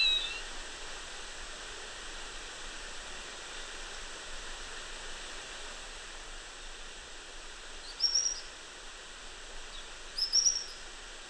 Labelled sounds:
Roadside Hawk (Rupornis magnirostris)
- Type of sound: song